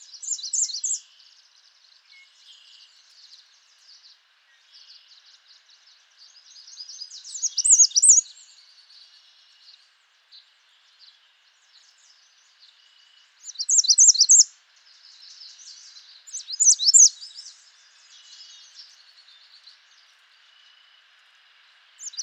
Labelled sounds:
American Redstart (Setophaga ruticilla)
- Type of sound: song